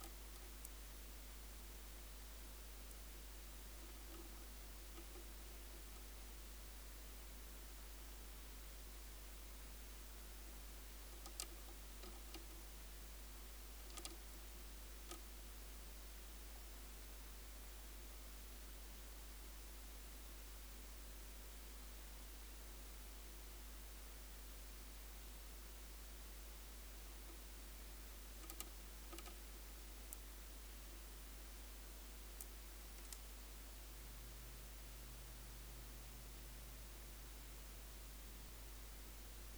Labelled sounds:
Bei-Bienko's Bush-cricket (Yersinella beybienkoi)
- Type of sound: calling song
- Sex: male
- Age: adult
- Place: Abruzzo, Prati di Tivo, Italy
- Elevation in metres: 1400
- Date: 1997-09-07 00:45
- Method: studio recording
- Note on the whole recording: Calling song, two males, 25°C